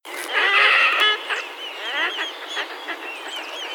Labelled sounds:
Red-necked Grebe (Podiceps grisegena)
- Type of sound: call
- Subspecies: grisegena
- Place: Karower Teiche, Berlin, Germany
- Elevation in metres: 50
- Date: 2014-05-29 06:16
- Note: calls of a pair at breeding site